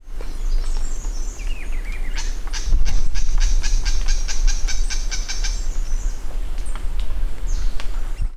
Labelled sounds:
Lineated Foliage-gleaner (Syndactyla subalaris)
- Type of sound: call
- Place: Napo: 'Cabañas San Isidro', 1-2 km SW Cosanga, Ecuador
- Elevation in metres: 2100
- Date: 2024-03-10 10:26